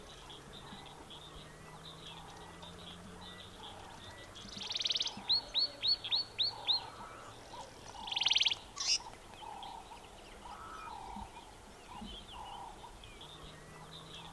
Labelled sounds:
Grey-backed Cisticola (Cisticola subruficapilla)
- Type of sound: call
- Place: Grahamstown, Western District, Eastern Cape, South Africa
- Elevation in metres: 650
- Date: 2015-08-15 11:30
- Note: Bird called once before flying off. Perched on a low shrub